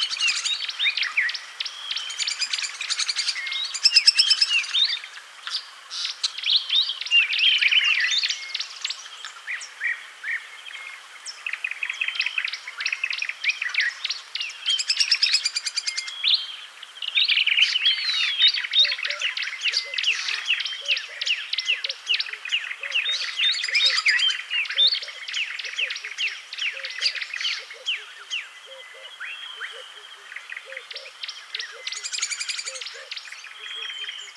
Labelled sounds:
Cardinal Woodpecker (Dendropicos fuscescens)
- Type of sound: call